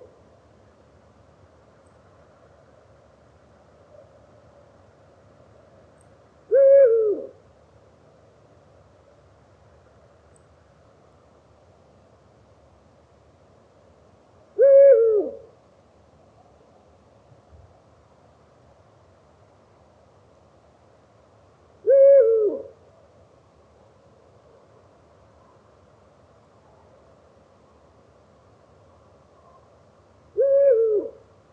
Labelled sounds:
Eurasian Eagle-Owl (Bubo bubo)
- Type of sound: female song